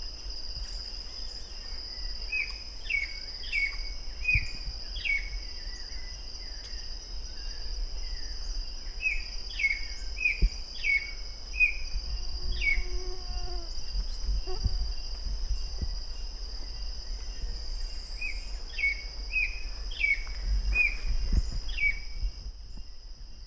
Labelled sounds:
Red-crowned Ant Tanager (Habia rubica)
- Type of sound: song